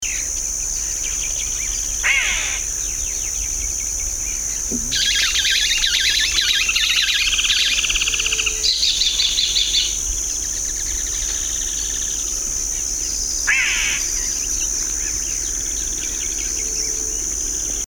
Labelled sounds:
Solitary Cacique (Cacicus solitarius)
- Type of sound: call
- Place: Marbán, Departamento del Beni, Bolivia
- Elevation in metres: 160
- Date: 2019-04-10 08:30
- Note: We like to know the id of the producer of the cat-like noise. We tought first Solitary Black Cacique but it sounds a little different